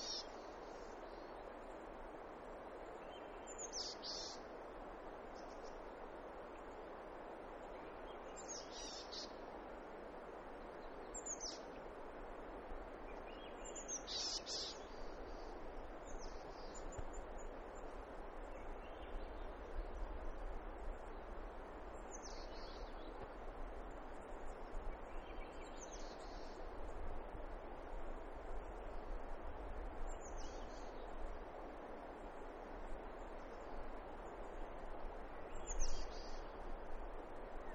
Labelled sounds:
Boreal Chickadee (Poecile hudsonicus)
- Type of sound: call